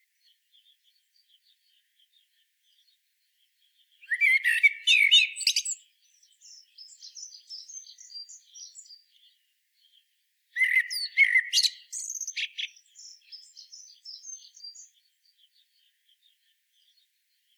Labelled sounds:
Common Blackbird (Turdus merula)
- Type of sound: song